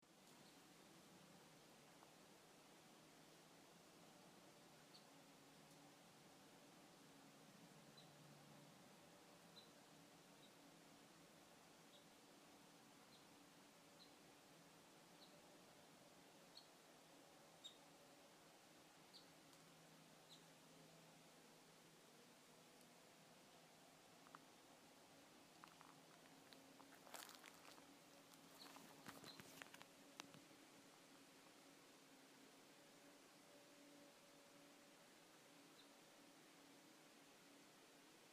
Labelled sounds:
Hammond's Flycatcher (Empidonax hammondii)
- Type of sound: call
- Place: Philomath, Benton County, Oregon, United States
- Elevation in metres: 240
- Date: 2017-09-14 10:10
- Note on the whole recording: Empidonax. Small, active empid in alder next to open clearing in mixed woodland. Frequently flicked wings and tail up together. White eye ring prominent behind eye. Lower mandible orange with dark tip. Pale grey throat. Breast drab, belly yellow - markedly so when seen in shade, but barely visible when in sun. Thick whitish wingbars. Slight contrast between grey-toned head and olive-toned mantle. Repeated little "whit" or "tyip" calls. Initially suspected to be a Dusky, based in part on habitat, but Doug Robinson put me right